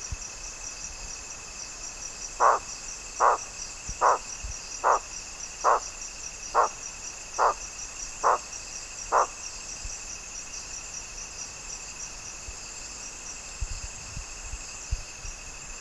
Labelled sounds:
Moluccan Scops Owl (Otus magicus)
- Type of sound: call